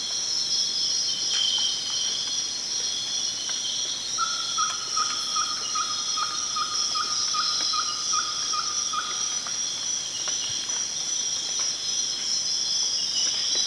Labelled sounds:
Ferruginous Pygmy Owl (Glaucidium brasilianum)
- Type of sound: song